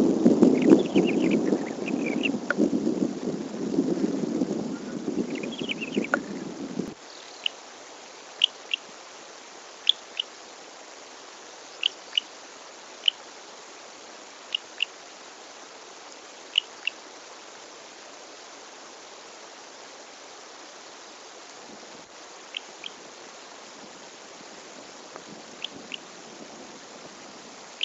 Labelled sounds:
Red-rumped Wheatear (Oenanthe moesta)